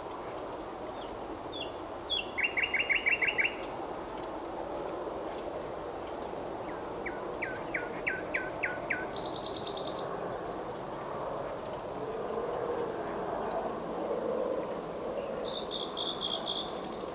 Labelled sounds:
Common Nightingale (Luscinia megarhynchos)
- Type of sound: song